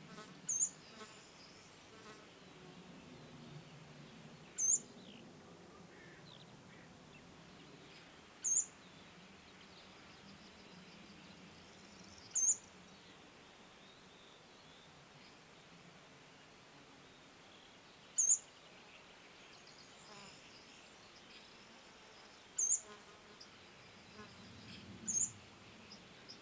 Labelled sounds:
Eurasian Hoopoe (Upupa epops)
- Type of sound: begging call